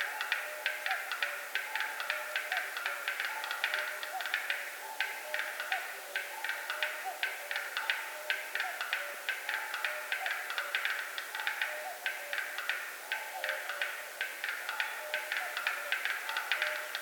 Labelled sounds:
Black-billed Capercaillie (Tetrao urogalloides)
- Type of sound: call